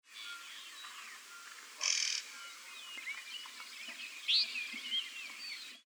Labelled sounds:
Red-billed Oxpecker (Buphagus erythrorynchus)
- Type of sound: call
- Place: Ngorongoro Conservation Area (crater rim), Arusha, Tanzania
- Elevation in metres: 2200
- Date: 2011-11-14 06:47
- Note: One adult adult calling from the top of a tree with two other individuals present